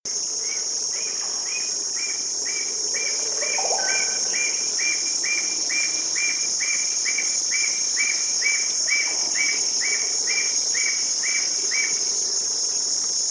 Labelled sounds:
Rusty-breasted Nunlet (Nonnula rubecula)
- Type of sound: song
- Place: Cuyabeno National Park, Scumbios, Ecuador
- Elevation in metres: 220
- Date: 2013-05-06 16:00
- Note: Near a tree-fall in terra firme forest from sub-canopy